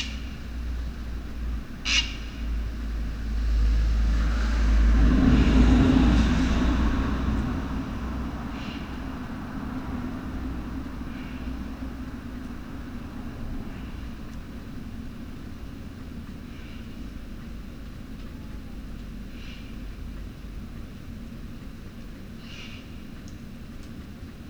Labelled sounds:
Purple Heron (Ardea purpurea)
- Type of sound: nocturnal flight call